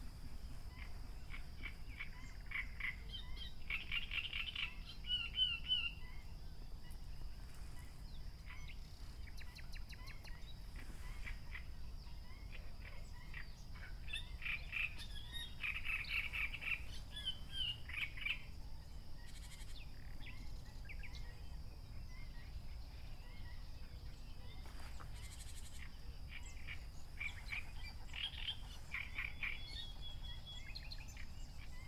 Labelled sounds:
Great Reed Warbler (Acrocephalus arundinaceus)
- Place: Pla de Mallorca (near Can Picafort), Illes Balears, Illes Balears, Spain
- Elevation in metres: 0
- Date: 2022-06-11 08:00